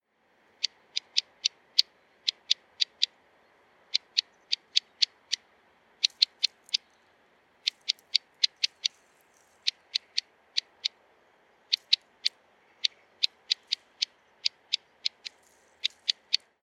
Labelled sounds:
Bluethroat (Luscinia svecica)
- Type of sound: call
- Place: Forslunda, Umeå Municipality, Västerbottens län, Sweden
- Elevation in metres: 20
- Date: 2020-08-29 12:30